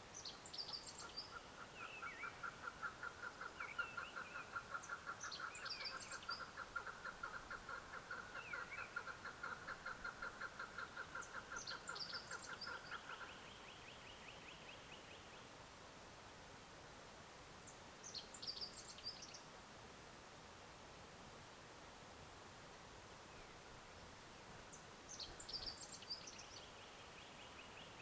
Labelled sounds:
Chukar Partridge (Alectoris chukar)
- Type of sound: song